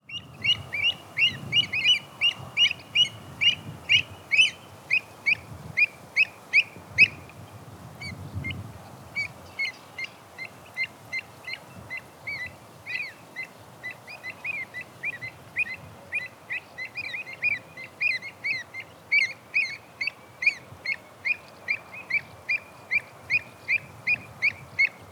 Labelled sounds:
Pied Avocet (Recurvirostra avosetta)
- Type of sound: alarm call, flight call
- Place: Salinas da Ribeira do Almargem, Tavira, Faro, Portugal
- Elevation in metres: 0
- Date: 2021-08-05 09:57